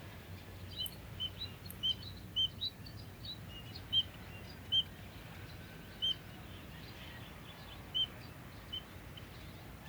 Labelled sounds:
Chestnut Munia (Lonchura atricapilla)
- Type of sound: call
- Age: adult
- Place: Panan private resort, Philippines
- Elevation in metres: 10
- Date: 2023-03-31 06:07
- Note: In a small village between rice fields and the ocean. A group of birds feeding in bushes. 8dB noise reduction and 650kHz highpass filter due to heavy background noise